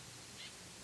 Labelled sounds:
Trumpeter Finch (Bucanetes githagineus)
- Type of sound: flight call, nocturnal flight call
- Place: Province de Boulemane, Fès-Meknès, Morocco
- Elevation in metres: 950
- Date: 2020-06-04 04:55